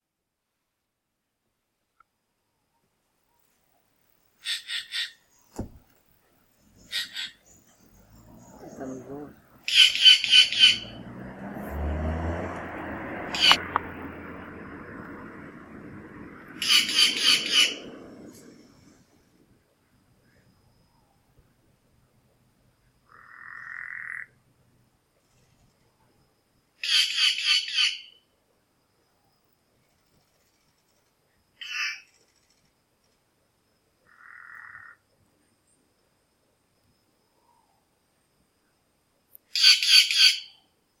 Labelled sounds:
Inca Jay (Cyanocorax yncas)
- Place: near Affluente, San Martin [Peru], Peru
- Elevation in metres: 1200
- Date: 2019-07-02 14:00